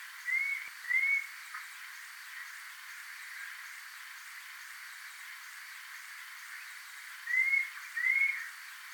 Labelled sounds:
Planalto Tyrannulet (Phyllomyias fasciatus)
- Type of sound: song
- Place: Pacoti, Ceará, Brazil
- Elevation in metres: 750
- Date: 2019-07-16 09:00